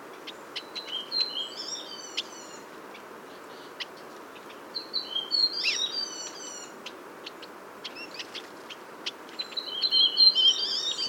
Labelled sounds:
Grey-cheeked Fulvetta (Alcippe morrisonia)
- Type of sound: song